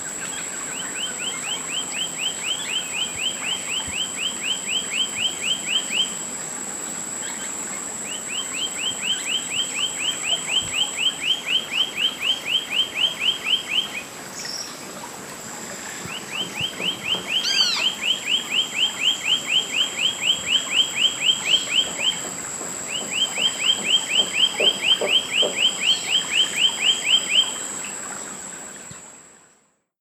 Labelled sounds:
Grey-chested Greenlet (Hylophilus semicinereus)
- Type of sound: song
- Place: Reserva Natural Palmarí, Rio Javarí, AM, Brazil
- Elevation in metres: 80
- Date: 2018-08-17 08:30